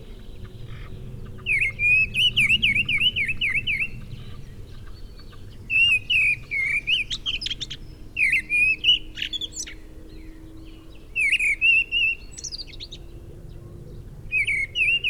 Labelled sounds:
Mistle Thrush (Turdus viscivorus)
- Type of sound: song